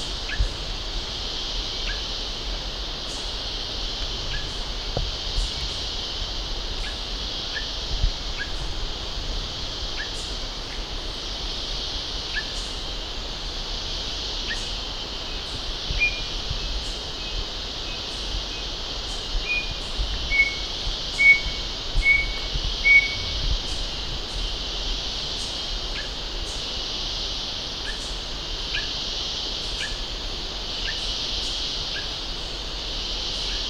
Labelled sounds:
Stripe-breasted Wren (Cantorchilus thoracicus)
- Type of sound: song